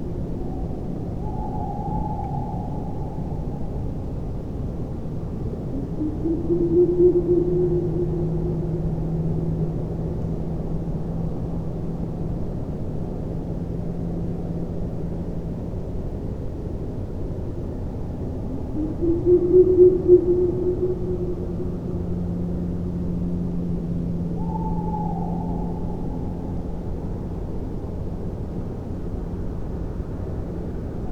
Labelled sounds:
Ural Owl (Strix uralensis)